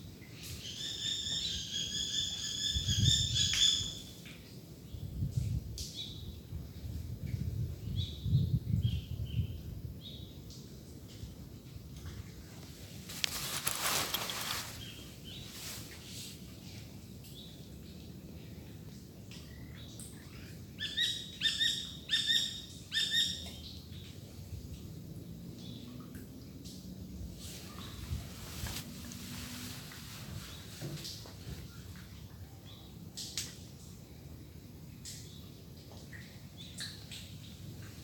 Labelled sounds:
Torresian Kingfisher (Todiramphus sordidus)
- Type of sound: call
- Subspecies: sordidus
- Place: East Point, Darwin Municipality, Northern Territory, Australia
- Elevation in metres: 20
- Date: 2022-05-01 10:42